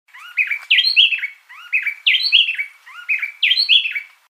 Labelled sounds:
Bar-winged Wood Wren (Henicorhina leucoptera)
- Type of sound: song
- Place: Garcia Trail, Abra Patricia, Peru
- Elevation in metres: 1900
- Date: 2010-12-31